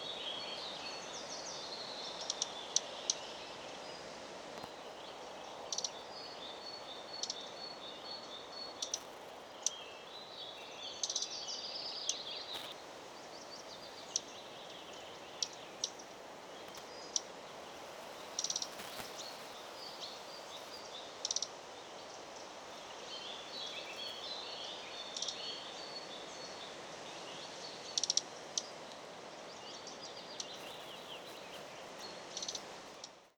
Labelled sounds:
Red-breasted Flycatcher (Ficedula parva)